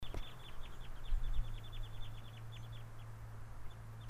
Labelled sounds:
Red Crossbill (Loxia curvirostra)
- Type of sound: call
- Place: Barfoot Junction, Chiricahua Mtns, Arizona, United States
- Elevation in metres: 2500
- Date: 2017-08-25 11:30